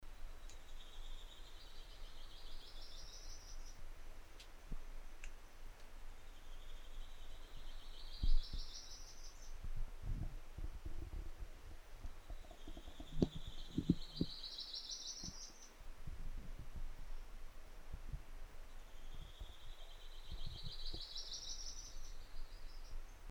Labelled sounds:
Wedge-billed Woodcreeper (Glyphorynchus spirurus)
- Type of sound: song
- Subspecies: subrufescens
- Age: adult
- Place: Altaquer, RN Rio Nambi, Narino, Colombia
- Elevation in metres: 1400
- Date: 2006-10-22 13:00
- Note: Low montane Rain Forest